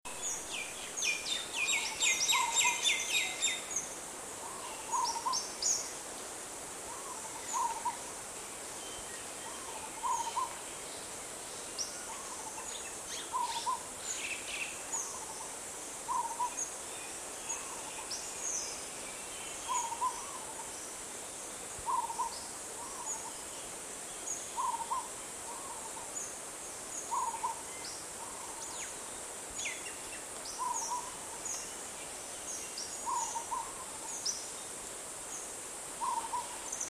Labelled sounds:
Zebra Dove (Geopelia striata)
- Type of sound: song
- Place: Baie Beau Vallon, Mahe, Seychelles
- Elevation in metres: 5
- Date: 2012-04-22